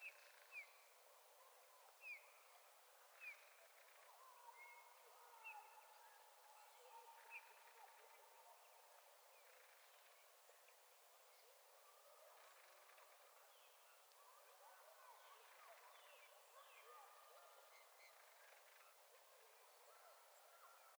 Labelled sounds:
Eurasian Bullfinch (Pyrrhula pyrrhula)
- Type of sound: call